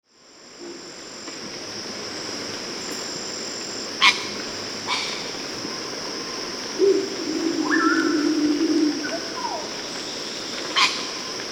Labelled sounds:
Halmahera Paradise-crow (Lycocorax pyrrhopterus)
- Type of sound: call
- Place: Lolobata National Park, Binagara Halmahera, Indonesia
- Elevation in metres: 190
- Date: 2015-01-03 08:55